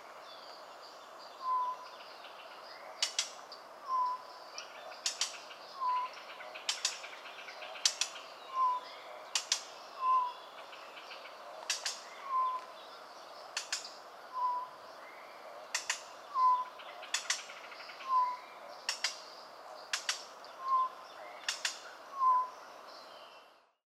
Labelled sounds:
Black-fronted Bushshrike (Chlorophoneus nigrifrons)
- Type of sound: song